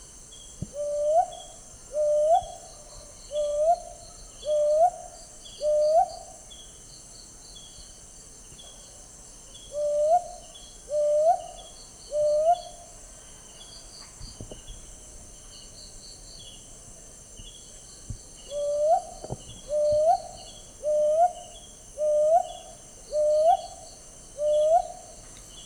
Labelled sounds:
Brown Hawk-Owl (Ninox scutulata)
- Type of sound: call
- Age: adult
- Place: Railway colony Palakkad, India
- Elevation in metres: 100
- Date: 2022-12-03 21:30
- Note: Moonlit night. 21:23